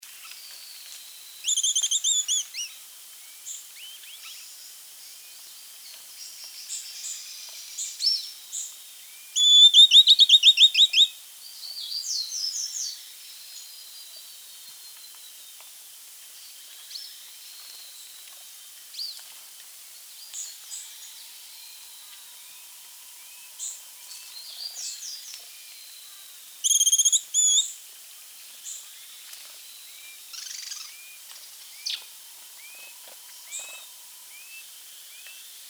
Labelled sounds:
Chestnut-crowned Becard (Pachyramphus castaneus)
- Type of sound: song
- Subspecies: castaneus
- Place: Intervales State Park. Residential area, Brazil
- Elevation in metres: 830
- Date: 1997-08-22 07:09
- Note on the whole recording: Humid montane forest